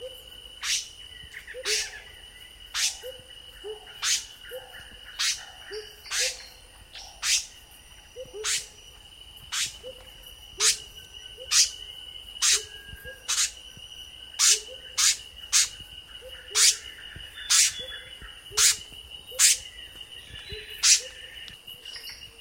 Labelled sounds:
Red-vented Malimbe (Malimbus scutatus)
- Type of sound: call
- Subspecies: scutatus
- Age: juvenile
- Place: Parc National d'Azagny, Ivory Coast
- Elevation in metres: 10
- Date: 2016-09-17 09:30